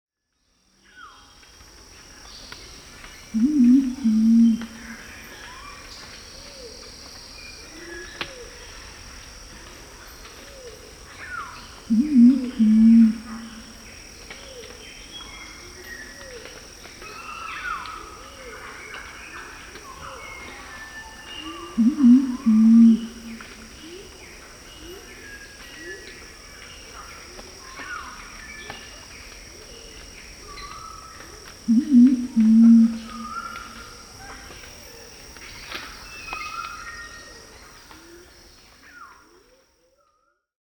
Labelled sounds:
Pinon's Imperial Pigeon (Ducula pinon)
- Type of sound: song
- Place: near Malagufuk, Klasow Valley, Sorong, Papua Barat, Indonesia
- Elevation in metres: 100
- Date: 2019-08-18 07:30